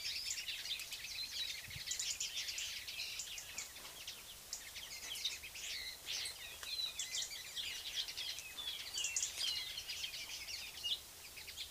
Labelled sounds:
Common Linnet (Linaria cannabina)